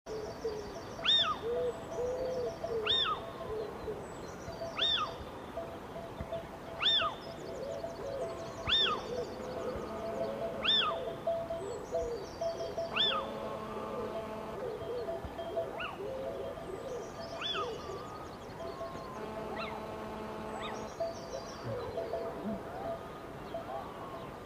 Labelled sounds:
Little Owl (Athene noctua)
- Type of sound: call
- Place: ruta del agua, guillena, sevilla, andalucía, Spain
- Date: 2015-04-27